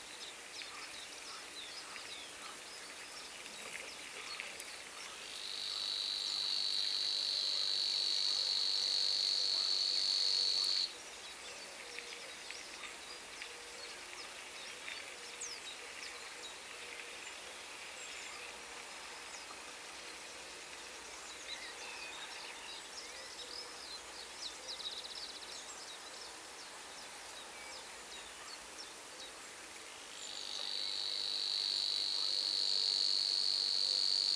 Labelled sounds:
Savi's Warbler (Locustella luscinioides)